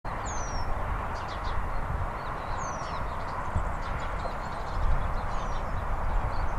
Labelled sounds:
Eurasian Penduline Tit (Remiz pendulinus)
- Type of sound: call
- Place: paseo de san juan de aznalfarache, sevilla, andalucía, Spain
- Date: 2015-02-13
- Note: Street near the river with natural and hornamental vegetation. Paseo fluvial con vegetación autóptona y hornamental